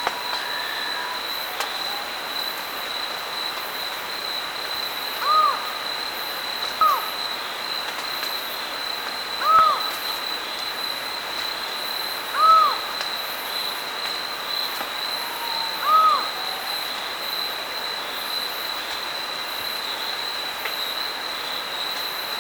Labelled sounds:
Collared Forest Falcon (Micrastur semitorquatus)
- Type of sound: call